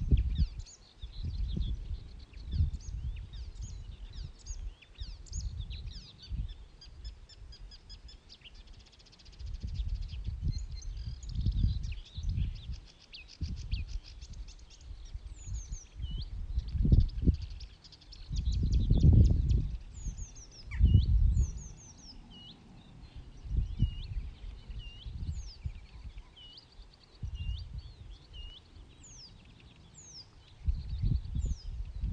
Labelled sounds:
Marsh Warbler (Acrocephalus palustris)
- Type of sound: song